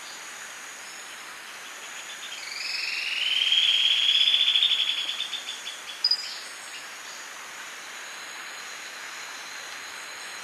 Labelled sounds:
Ceara Woodcreeper (Xiphorhynchus atlanticus)
- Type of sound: song